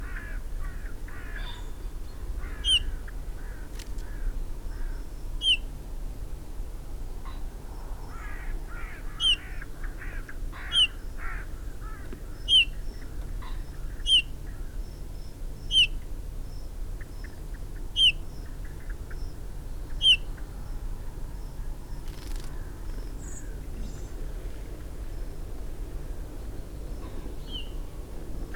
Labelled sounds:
Eurasian Bullfinch (Pyrrhula pyrrhula)
- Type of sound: call
- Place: Ryedale District (near Helperthorpe), North Yorkshire, England, United Kingdom
- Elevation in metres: 80
- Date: 2012-11-24 07:46